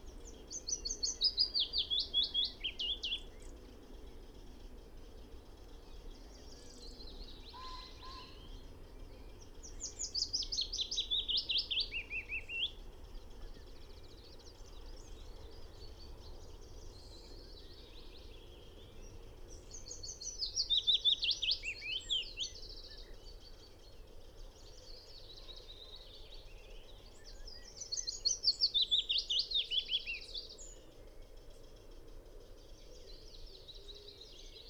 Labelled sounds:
Willow Warbler (Phylloscopus trochilus)
- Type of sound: song